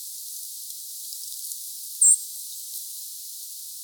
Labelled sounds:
White-throated Sparrow (Zonotrichia albicollis)
- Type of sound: flight call
- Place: Ernest L. Oros Park (near Woodbridge Township), Middlesex County, New Jersey, United States
- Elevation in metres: 0
- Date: 2022-01-22 08:00